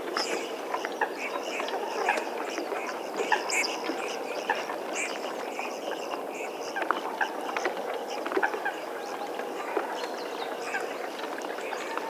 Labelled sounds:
Red-crested Pochard (Netta rufina)
- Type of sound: call